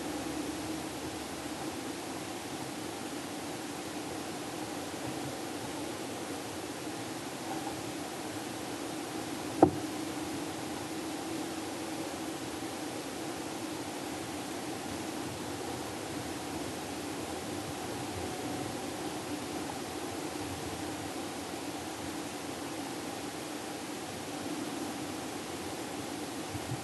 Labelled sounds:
Black Woodpecker (Dryocopus martius)
- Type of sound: drumming